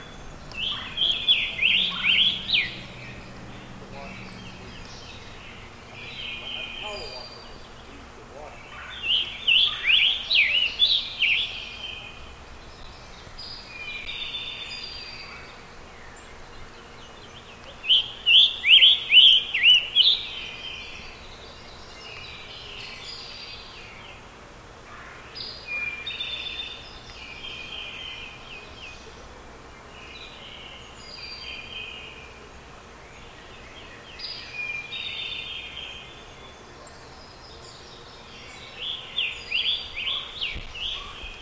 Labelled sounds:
Scarlet Tanager (Piranga olivacea)
- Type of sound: song
- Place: Knoxville, Tennessee, United States
- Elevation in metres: 300
- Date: 2014-05-02 09:30